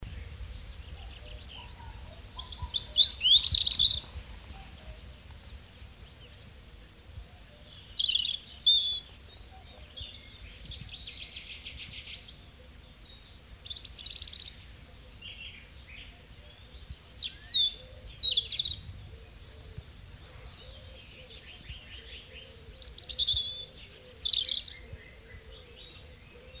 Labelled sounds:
European Robin (Erithacus rubecula)
- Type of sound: song
- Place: Portilla del Tietar, PN Monfragüe, Extremadura, Spain
- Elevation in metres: 240
- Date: 2014-04-07 08:20